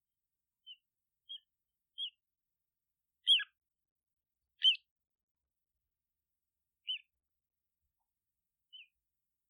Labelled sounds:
Little Ringed Plover (Charadrius dubius)
- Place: Loire-Authion, Maine-et-Loire, Pays de la Loire, France
- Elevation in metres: 20
- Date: 2019-05-26 01:30